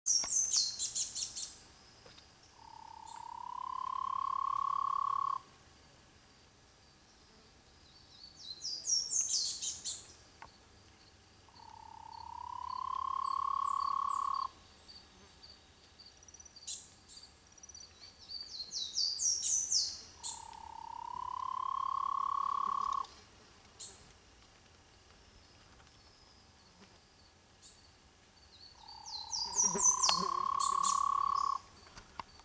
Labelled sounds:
White-breasted Tapaculo (Eleoscytalopus indigoticus)
- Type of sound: song
- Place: Sítio do Cervo, Miracatu-SP, Brazil
- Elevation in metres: 60
- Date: 2010-05-26 18:06